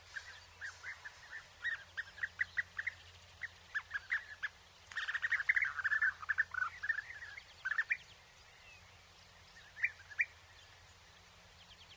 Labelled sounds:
European Bee-eater (Merops apiaster)